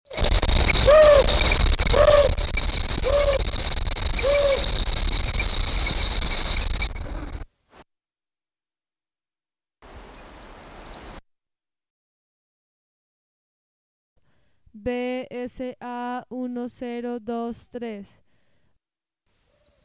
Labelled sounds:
Rufous-banded Owl (Strix albitarsis)
- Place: Área La Ceja/Toche, Colombia
- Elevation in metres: 2800
- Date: 1988-06-11